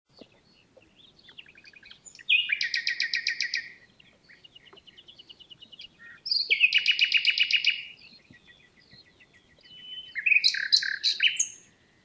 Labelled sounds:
Common Nightingale (Luscinia megarhynchos)
- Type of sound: song
- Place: Oder-Spree (near Rietz-Neuendorf), Brandenburg, Germany
- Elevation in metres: 70
- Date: 2019-05-11 04:01